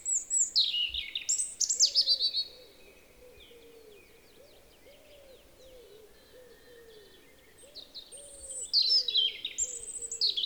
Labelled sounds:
European Robin (Erithacus rubecula)
- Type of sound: song